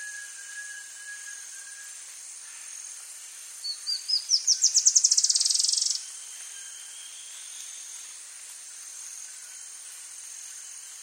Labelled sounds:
Ash-winged Antwren (Euchrepomis spodioptila)
- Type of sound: song